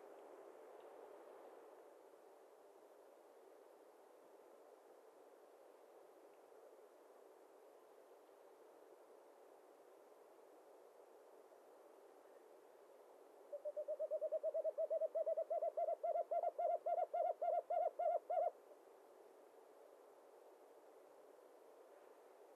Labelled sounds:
White-throated Screech Owl (Megascops albogularis)
- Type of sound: song